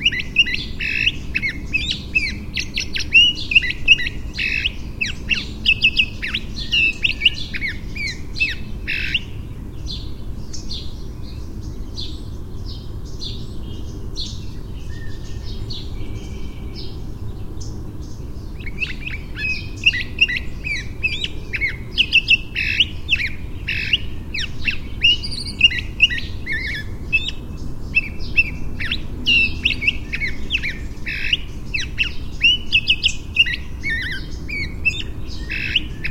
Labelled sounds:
Curve-billed Thrasher (Toxostoma curvirostre)
- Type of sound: song